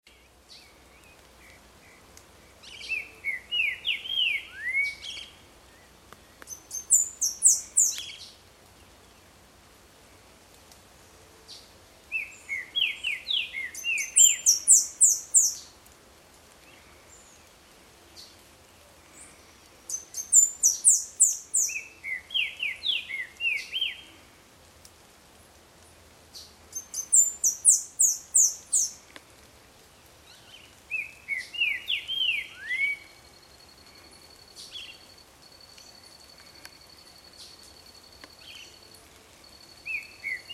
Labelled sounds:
Green-winged Saltator (Saltator similis)
- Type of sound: song
- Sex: male
- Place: Santa Bárbara Ecological Station, São Paulo, Brazil
- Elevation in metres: 650
- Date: 2013-09-10 06:50
- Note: ID certainty 100%. Vegetation type: Mata Estacional Semidecídua (Atlantic Forest)